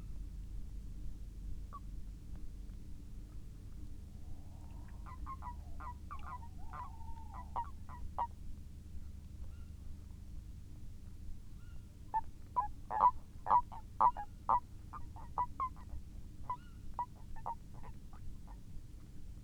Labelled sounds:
Common Toad (Bufo bufo)
- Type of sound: advertisement call